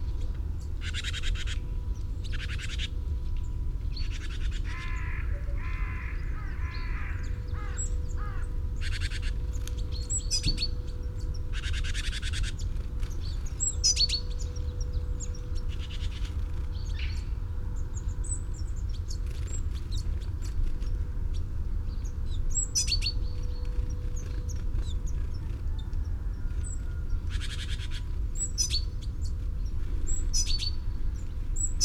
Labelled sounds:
Great Tit (Parus major)
- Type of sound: call